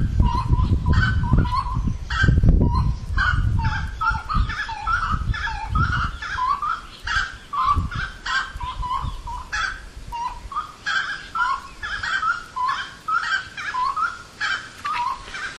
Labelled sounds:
Grey-cowled Wood Rail (Aramides cajaneus)